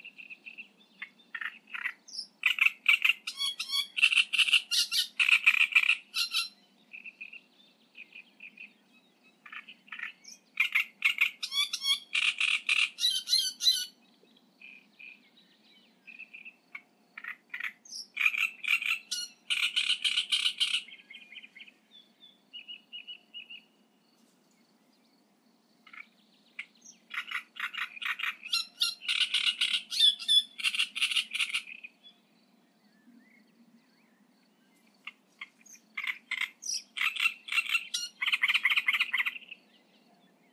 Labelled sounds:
Great Reed Warbler (Acrocephalus arundinaceus)
- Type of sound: song